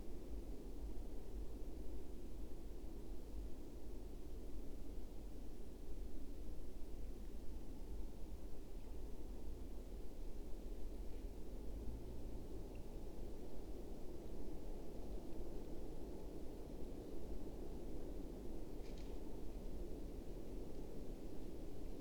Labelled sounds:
Great Grey Owl (Strix nebulosa)
- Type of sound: song